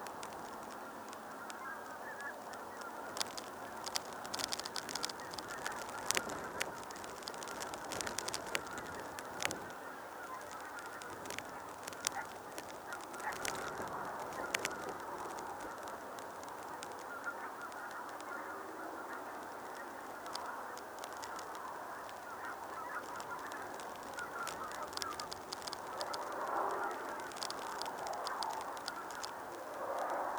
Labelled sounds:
Greater White-fronted Goose (Anser albifrons)
- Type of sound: nocturnal flight call